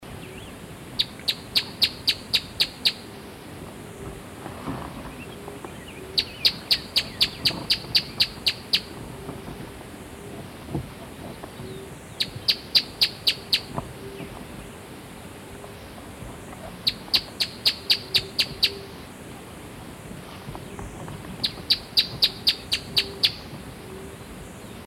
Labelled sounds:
Bolivian Earthcreeper (Tarphonomus harterti)
- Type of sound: song
- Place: Chuquisaca: Cerro Palmarcito, Bolivia
- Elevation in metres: 2450
- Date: 1995-03-16
- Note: Dodonea scrub. Ref.: NK CVIIIA 94-105